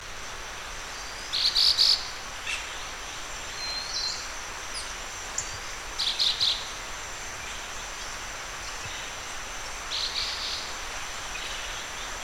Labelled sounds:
Rufous-bellied Euphonia (Euphonia rufiventris)
- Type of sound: call
- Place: Carajás, Aguas Claras area, Pará, Brazil
- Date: 2005-01-13 12:00
- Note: ID certainty 100%. (Archiv. tape 353 side B track 8 seq. A)